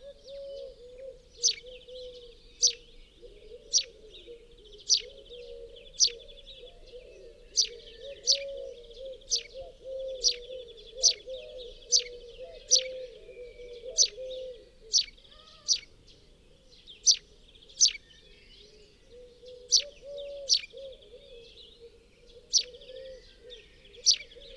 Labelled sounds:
Eurasian Tree Sparrow (Passer montanus)
- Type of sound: call